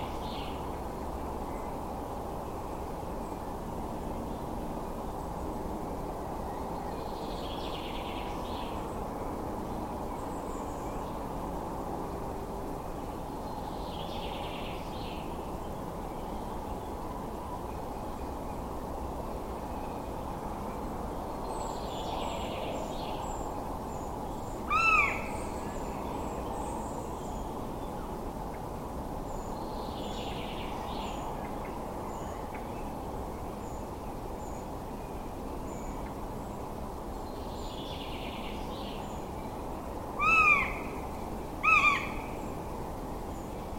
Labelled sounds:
Northern Goshawk (Accipiter gentilis)
- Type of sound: call